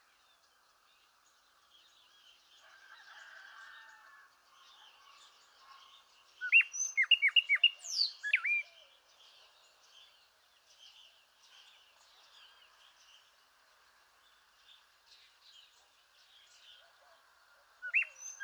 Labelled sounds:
Blue Mockingbird (Melanotis caerulescens)
- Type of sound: song